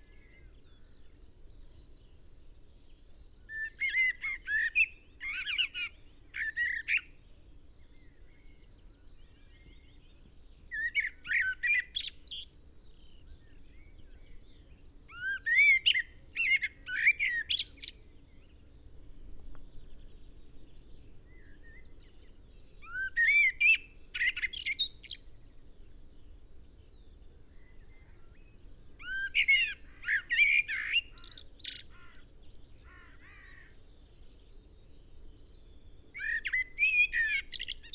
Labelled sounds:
Common Blackbird (Turdus merula)
- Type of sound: song